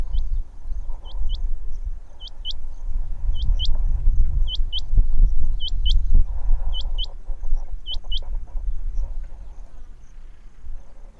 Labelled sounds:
Rain Quail (Coturnix coromandelica)
- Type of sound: song
- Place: ICRISAT, Telangana, India
- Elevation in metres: 550
- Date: 2019-07-16 09:30